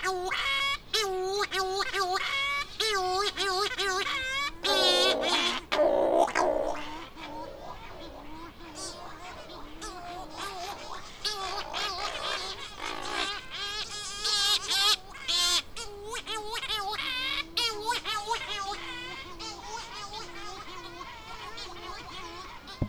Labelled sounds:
Cory's Shearwater (Calonectris borealis)